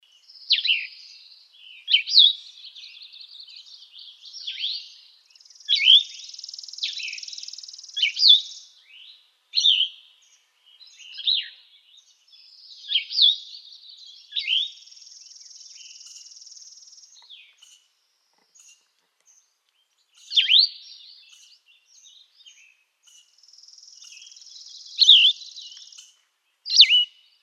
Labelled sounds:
Cassin's Vireo (Vireo cassinii)
- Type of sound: call, song
- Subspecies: cassinii
- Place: Trout Creek, Wells Gray Provincial Park, British Columbia, Canada
- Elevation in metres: 750
- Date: 2014-06-28 07:01